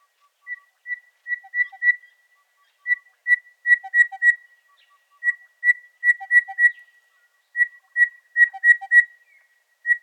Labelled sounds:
Crested Bellbird (Oreoica gutturalis)
- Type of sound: song